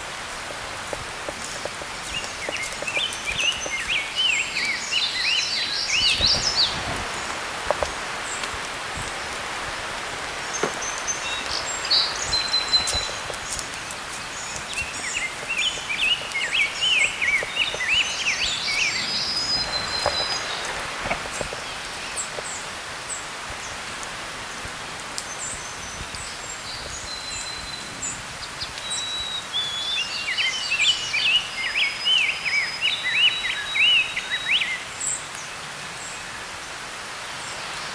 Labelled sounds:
Rose-breasted Grosbeak (Pheucticus ludovicianus)
- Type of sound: song